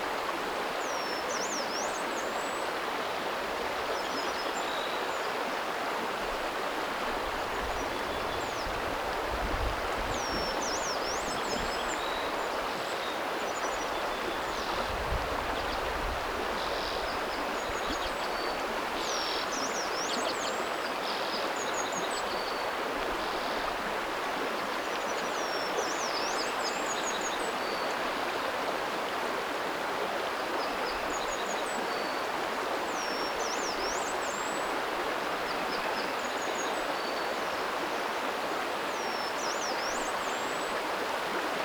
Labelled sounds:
Little Bunting (Emberiza pusilla)
- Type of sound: song